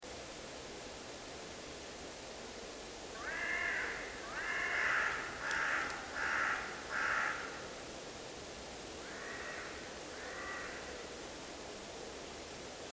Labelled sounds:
Carrion Crow (Corvus corone)
- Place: Dwingelderveld, Drenthe, Netherlands
- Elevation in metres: 5
- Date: 2009-03-24